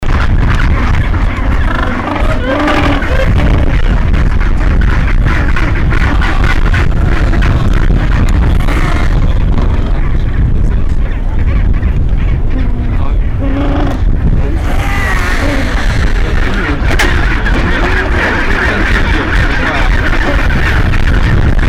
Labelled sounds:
Chinstrap Penguin (Pygoscelis antarcticus)
- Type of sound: begging call, song
- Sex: female, male
- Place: Hannah Point, Antarctica
- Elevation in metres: 500
- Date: 2005-01-11 11:00